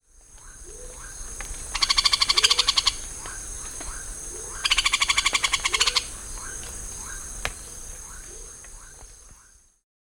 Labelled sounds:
Red-crowned Woodpecker (Melanerpes rubricapillus)
- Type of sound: call
- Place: Esquinas Rainforest Lodge, La Gamba, Puntarenas, Costa Rica
- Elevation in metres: 90
- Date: 2023-07-02 17:34